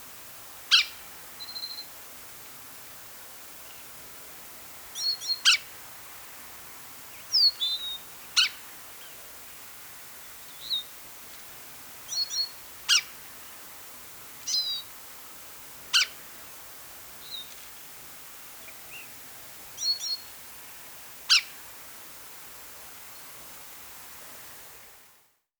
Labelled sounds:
Canyon Towhee (Melozone fusca)
- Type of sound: call